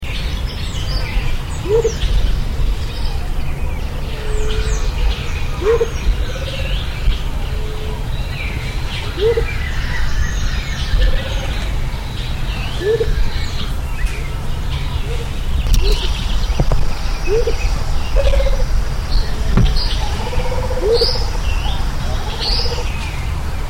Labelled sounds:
Amazonian Motmot (Momotus momota)
- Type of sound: song
- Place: Brazil Goiânia, Goiás., Brazil
- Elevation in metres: 690
- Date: 2009-08-22 16:00